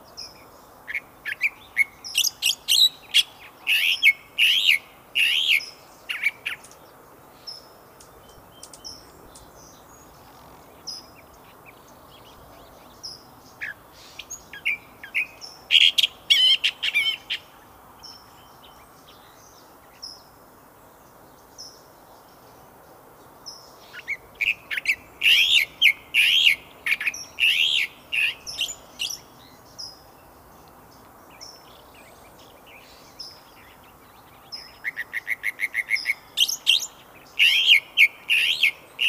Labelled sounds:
California Thrasher (Toxostoma redivivum)
- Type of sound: call